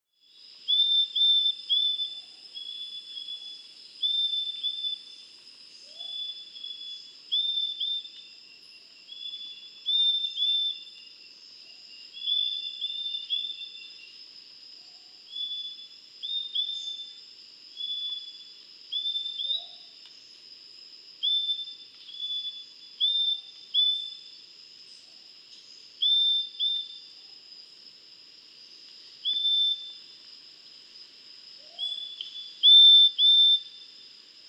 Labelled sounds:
Finsch's Euphonia (Euphonia finschi)
- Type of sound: call
- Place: Brownsberg, Brokopondo, Suriname
- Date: 2014-03-19 15:00